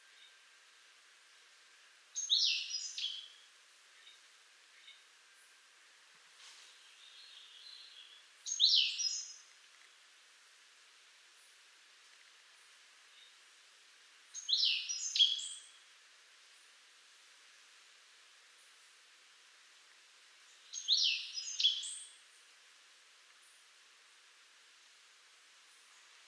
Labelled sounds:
Orange-billed Nightingale-Thrush (Catharus aurantiirostris)
- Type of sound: song